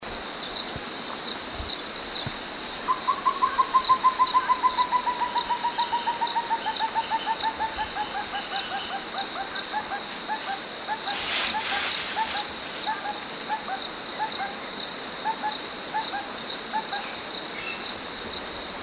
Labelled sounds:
Stresemann's Bristlefront (Merulaxis stresemanni)
- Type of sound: song
- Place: Balbina forest, Bandeira, MG, Brazil
- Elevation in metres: 800
- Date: 2008-10-30 08:41